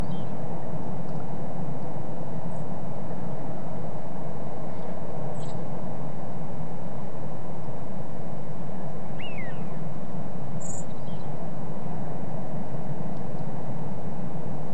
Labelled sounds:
Common Blackbird (Turdus merula)
- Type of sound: nocturnal flight call
- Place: Ballyvoge, Cork, County Cork, Ireland
- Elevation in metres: 50
- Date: 2021-10-28 02:00